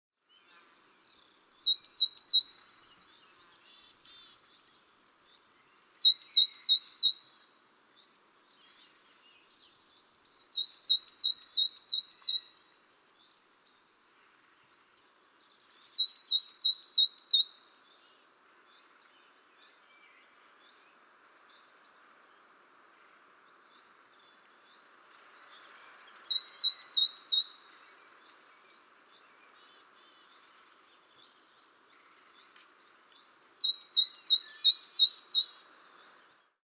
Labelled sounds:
Coal Tit (Periparus ater)
- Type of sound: song
- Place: Le Dévoluy, Hautes-Alpes, Provence-Alpes-Côte d'Azur, France
- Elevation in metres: 1000
- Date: 2011-05-17